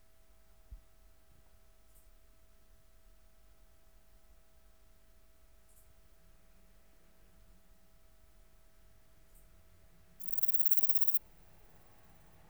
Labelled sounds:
Pyrenean Bush-cricket (Antaxius hispanicus)